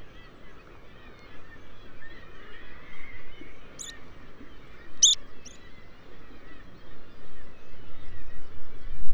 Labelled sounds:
European Rock Pipit (Anthus petrosus)
- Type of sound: call, song
- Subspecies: petrosus
- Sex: male
- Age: adult
- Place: Tory Island, County Donegal, County Donegal, Ireland
- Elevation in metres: 10
- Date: 2023-06-17 06:30